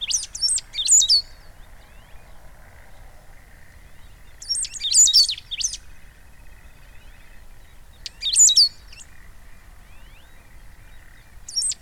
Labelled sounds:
Pampa Finch (Embernagra platensis)
- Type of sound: song